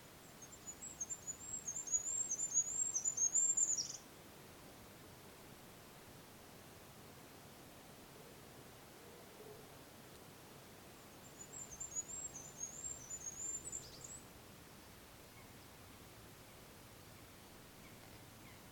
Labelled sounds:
Goldcrest (Regulus regulus)
- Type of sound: song